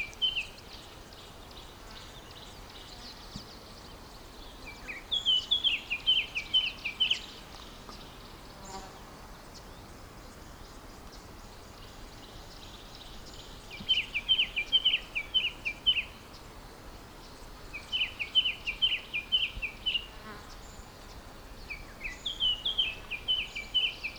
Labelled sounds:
White-browed Scrub Robin (Cercotrichas leucophrys)
- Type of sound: call